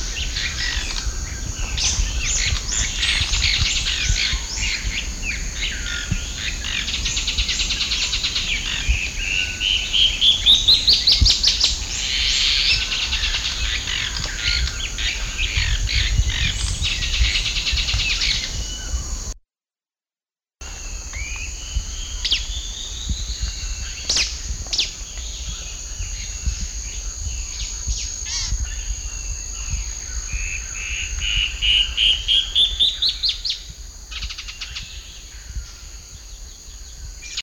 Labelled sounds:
Dusky-throated Antshrike (Thamnomanes ardesiacus)